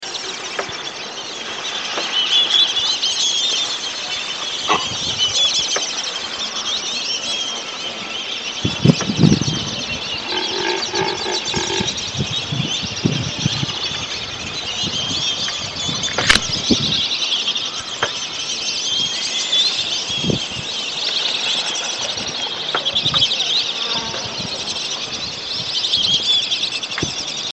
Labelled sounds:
Black-bellied Whistling Duck (Dendrocygna autumnalis)
- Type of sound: call
- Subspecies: autumnalis
- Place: Rio Arenillas, Piedras, El Oro, Ecuador
- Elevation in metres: 50
- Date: 2010-08-03 10:30
- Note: About 300 birds. The deep croaking is the Cormorant